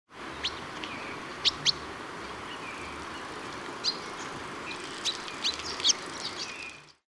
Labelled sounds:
Red-chested Swallow (Hirundo lucida)
- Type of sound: call
- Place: Serrekunda, Kanifing Municipal Council, Banjul, Gambia
- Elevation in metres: 0
- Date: 2018-06-26 18:00